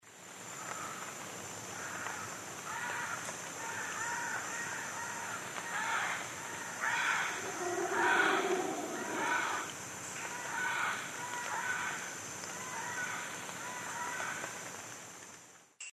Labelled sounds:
Red-throated Caracara (Ibycter americanus)
- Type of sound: call
- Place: Romeron, Nicaragua
- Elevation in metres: 0